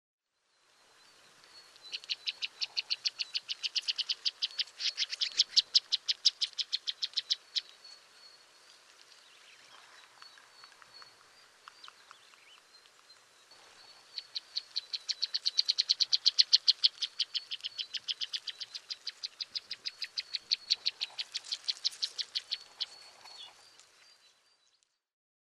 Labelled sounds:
Wing-snapping Cisticola (Cisticola ayresii)
- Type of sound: call
- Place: Dullstroom area, Mpumalanga, South Africa
- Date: 2013-02-15 08:00